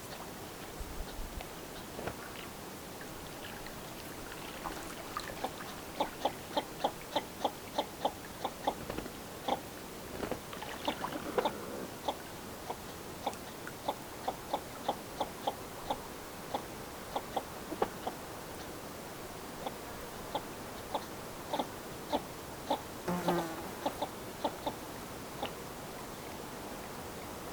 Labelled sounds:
Northern Shoveler (Spatula clypeata)